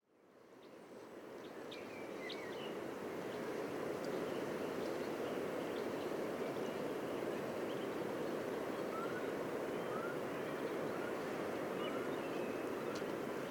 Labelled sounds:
Black-throated Loon (Gavia arctica)
- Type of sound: dawn song, song
- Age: adult
- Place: Tyresta National Park, Sweden
- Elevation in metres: 70
- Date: 2022-04-15 06:00
- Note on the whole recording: Newly returned pair on breeding territory responding to calls from another, more distant pair